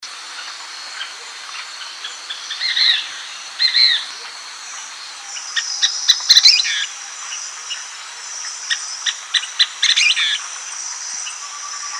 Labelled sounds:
Grey-capped Flycatcher (Myiozetetes granadensis)
- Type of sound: call, dawn song, calls
- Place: Igarapé Chandless-chá, Parque Estadual Chandless, Manuel Urbano, Acre, Brazil
- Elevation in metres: 220
- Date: 2008-02-21 5:15